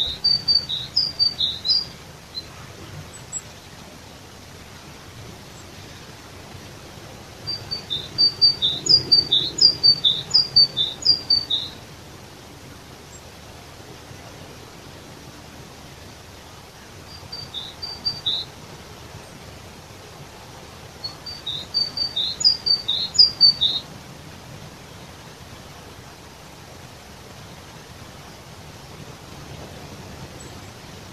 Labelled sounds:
Great Tit (Parus major)
- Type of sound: song